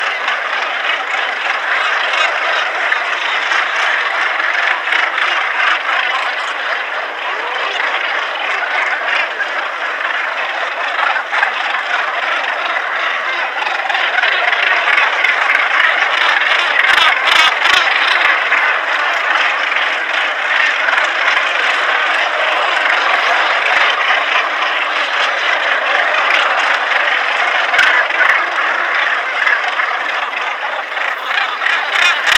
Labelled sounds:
Northern Gannet (Morus bassanus)
- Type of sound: call
- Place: Great Saltee Island, Wexford, County Wexford, Ireland
- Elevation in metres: 20
- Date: 2022-07-10 11:00